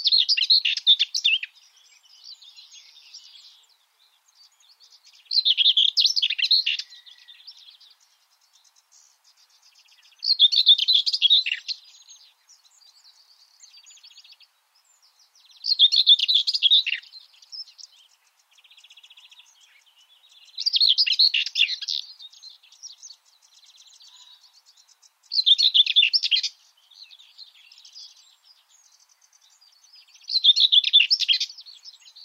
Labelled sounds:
Common Whitethroat (Curruca communis)
- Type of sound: song